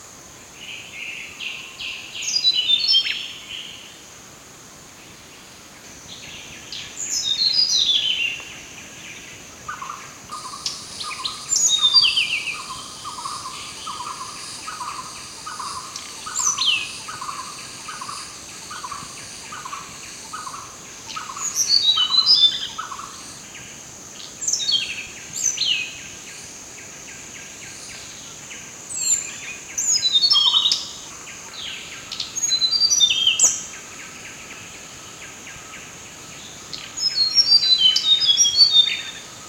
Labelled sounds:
Hill Blue Flycatcher (Cyornis whitei)
- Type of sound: song
- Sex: male
- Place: Khao Yai National Park, Trail 6, Thailand
- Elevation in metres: 750
- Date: 1983-03-10 10:00
- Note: One male in evergreen forest along Mo Singto trail